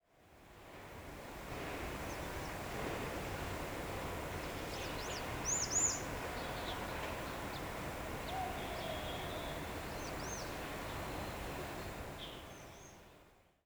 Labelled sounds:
Grey-chinned Minivet (Pericrocotus solaris)
- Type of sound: call, flight call
- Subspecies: griseogularis
- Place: Tianlin Community, Shanghai, China
- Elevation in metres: 10
- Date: 2022-12-12 08:55
- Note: unattended recording, urban habitat most likely ID, same individual as in XC767557 recorded synchronously from different recorder position, uncommon winter vagrant in Shanghai